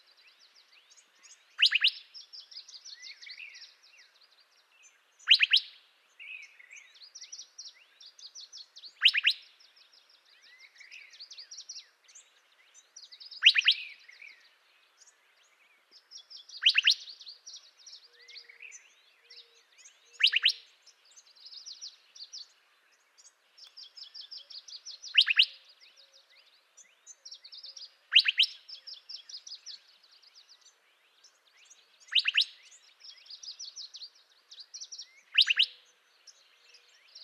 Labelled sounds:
Curve-billed Thrasher (Toxostoma curvirostre)
- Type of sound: call